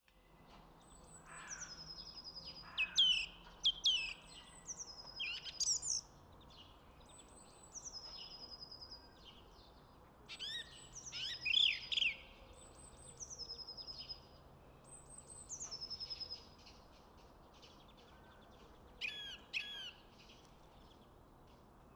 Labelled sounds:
Song Thrush (Turdus philomelos)
- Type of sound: song
- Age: adult
- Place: Warszawa, Warszawa, mazowieckie, Poland
- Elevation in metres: 80
- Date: 2020-04-05 09:30
- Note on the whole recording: Home garden. Singing from the birch tree, middle canopy. Sunny, windless. Probably same individual as XC541750